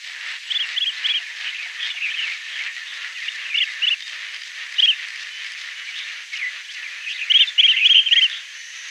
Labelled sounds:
Chestnut-headed Bee-eater (Merops leschenaulti)
- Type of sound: call, flight call
- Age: adult
- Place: Nameri National Park, India
- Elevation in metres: 120
- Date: 2024-02-14 16:00